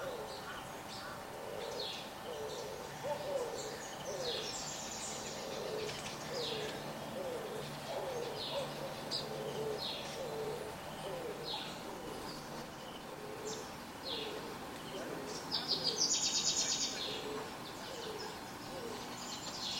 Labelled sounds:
Dusky Turtle Dove (Streptopelia lugens)
- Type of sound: song
- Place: Nyari, Nairobi, Kenya
- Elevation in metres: 1700
- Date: 2015-04-26 11:30